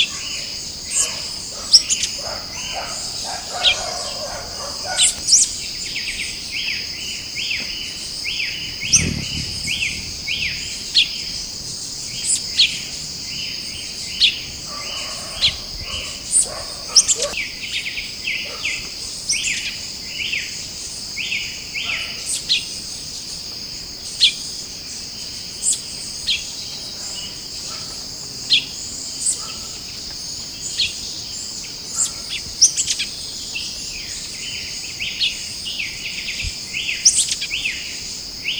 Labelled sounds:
Lemon-rumped Tanager (Ramphocelus icteronotus)